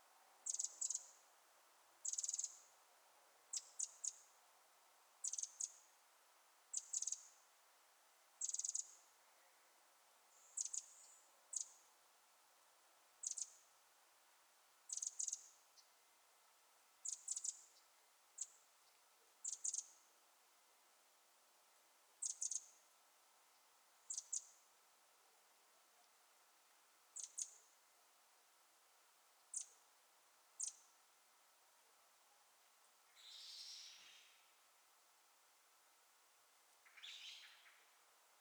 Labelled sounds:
Eurasian Wren (Troglodytes troglodytes)
- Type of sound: call